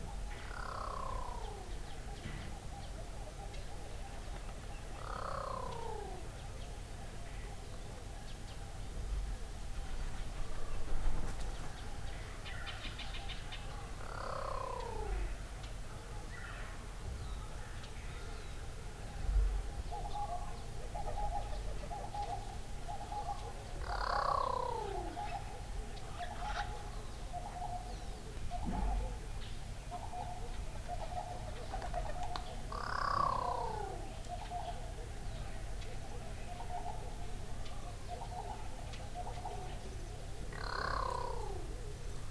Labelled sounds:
Mourning Collared Dove (Streptopelia decipiens)
- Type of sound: call
- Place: Bahr Rosa, Barh Azoum, Salamat, Chad
- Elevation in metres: 420
- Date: 2024-02-10 06:50